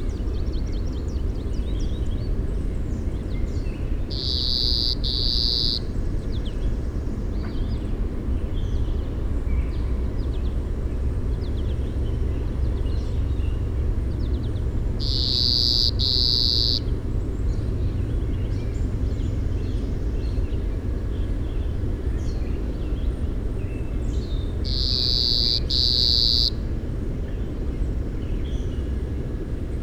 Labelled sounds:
Clay-colored Sparrow (Spizella pallida)
- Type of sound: song